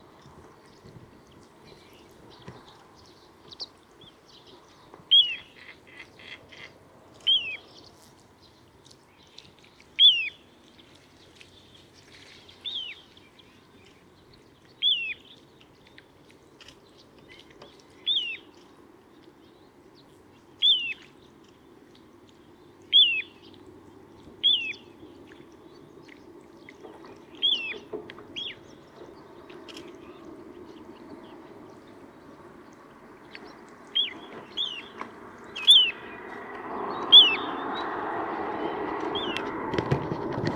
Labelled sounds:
Little Ringed Plover (Charadrius dubius)
- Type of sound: call, flight call
- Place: Saint-Laurent-d'Aigouze, Gard, Occitanie, France
- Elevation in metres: 0
- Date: 2017-07-30 06:30
- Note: on ground then in flight